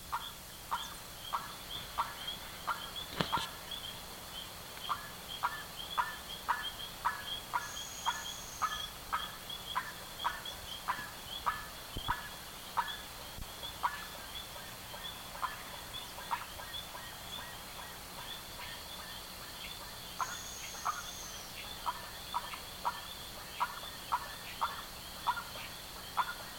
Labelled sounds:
Cauca Guan (Penelope perspicax)
- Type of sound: song
- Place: Parque Regional Barbas-Bremen, Filandia, Quindio. Sector Barbas, Colombia
- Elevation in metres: 1800
- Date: 2009-06-24 06:15
- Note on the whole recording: Ref: PNR Barbas 005B. 0630. Bosque montano bajo. Vocalización Natural. Grabaciones realizadas junto con Pedro Jose Cardona Camacho